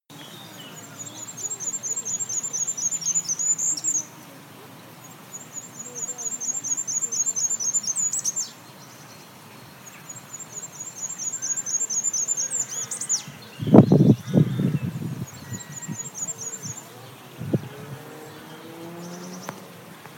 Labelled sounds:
Goldcrest (Regulus regulus)
- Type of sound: song
- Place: Home, Highland Council, Scotland, United Kingdom
- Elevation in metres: 70
- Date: 2020-04-18 17:30